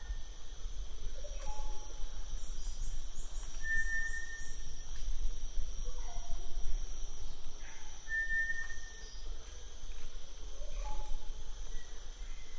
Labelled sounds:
Bartlett's Tinamou (Crypturellus bartletti)
- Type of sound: song